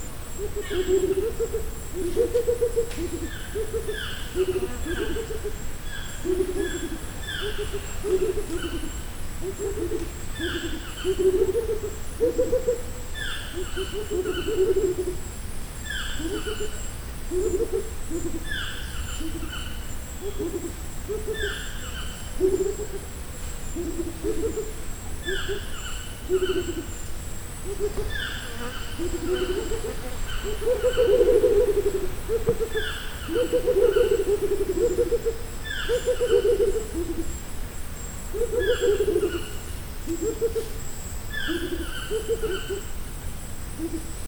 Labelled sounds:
Rufous Motmot (Baryphthengus martii)
- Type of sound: song